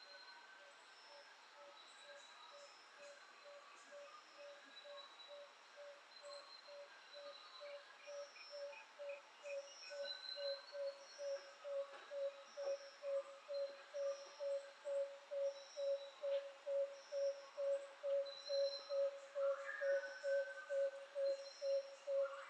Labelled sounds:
Tawny-bellied Screech Owl (Megascops watsonii)
- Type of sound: song